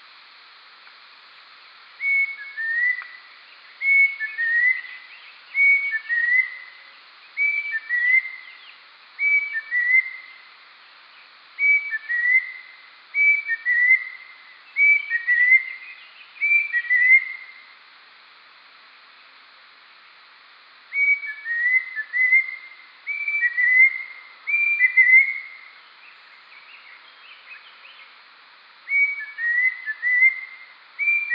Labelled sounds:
Rusty-breasted Cuckoo (Cacomantis sepulcralis)
- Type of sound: song